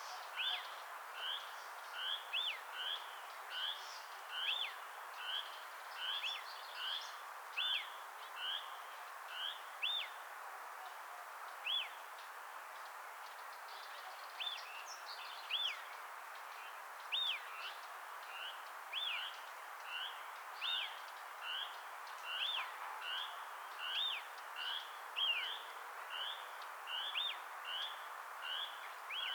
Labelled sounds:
Dusky Tapaculo (Scytalopus fuscus)
- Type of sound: song